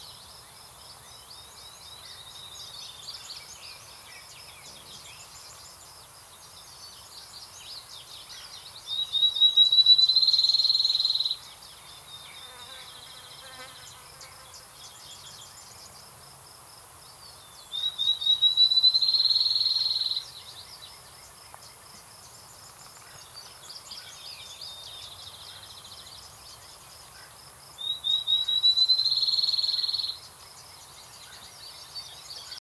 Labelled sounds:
Field Sparrow (Spizella pusilla)
- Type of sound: song